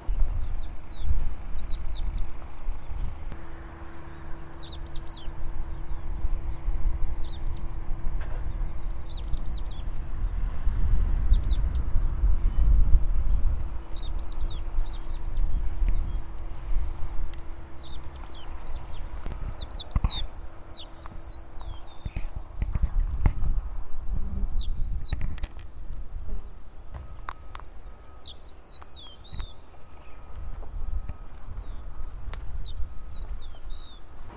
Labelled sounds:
Crested Lark (Galerida cristata)